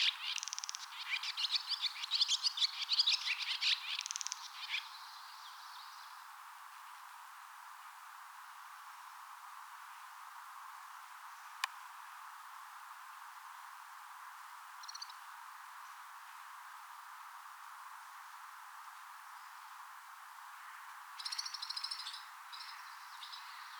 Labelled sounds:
Barn Swallow (Hirundo rustica)
- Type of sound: call
- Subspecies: tytleri
- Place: Rechka Mishiha village at Baikal Ringing Station, Tankhoy, Irkutsk, Russian Federation
- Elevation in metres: 461
- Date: 2018-05-27 13:53